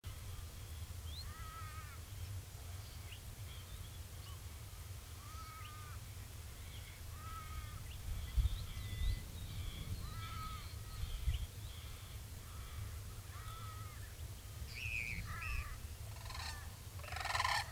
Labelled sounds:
Brolga (Antigone rubicunda)
- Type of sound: flight call
- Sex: male
- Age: adult
- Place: Corop, Campaspe Shire, Victoria, Australia
- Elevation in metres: 110
- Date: 2020-12-02 05:00
- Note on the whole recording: Brolga flying over audiomoth as it is recording